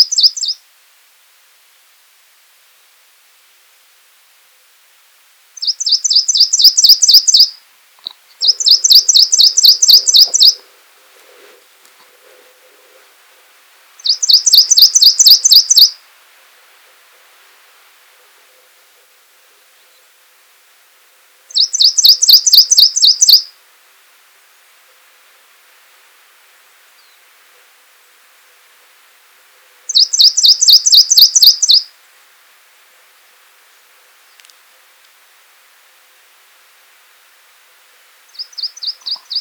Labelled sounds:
Coal Tit (Periparus ater)